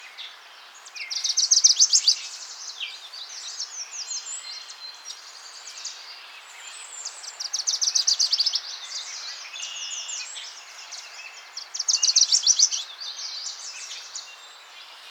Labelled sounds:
Wilson's Warbler (Cardellina pusilla)
- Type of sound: song
- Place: Wet woods, Tommy Thompson park, Ontario, Canada
- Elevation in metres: 70
- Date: 2015-05-16 10:00